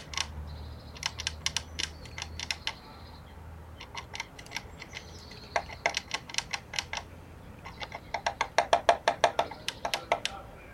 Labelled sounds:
Eurasian Blue Tit (Cyanistes caeruleus)
- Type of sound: Tapping